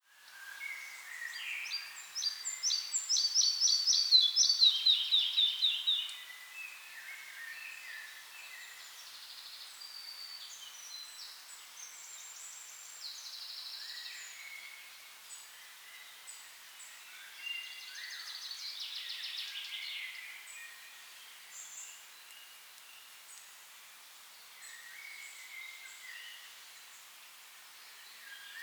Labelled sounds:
Red-breasted Flycatcher (Ficedula parva)
- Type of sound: song
- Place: Bad Kreuznach (near Schöneberg), Rheinland-Pfalz, Germany
- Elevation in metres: 440
- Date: 2021-06-03 14:00